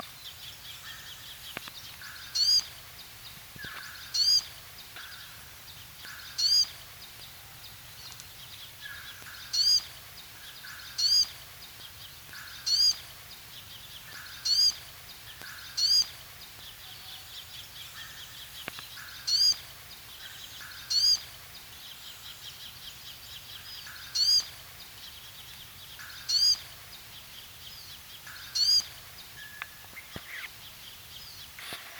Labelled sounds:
Souimanga Sunbird (Cinnyris sovimanga)
- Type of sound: call
- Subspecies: apolis
- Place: Ifaty, Moosa park, Madagascar
- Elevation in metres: 10
- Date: 2018-05-25 06:30
- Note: Single individual in tree about 5 meters high in spiny forest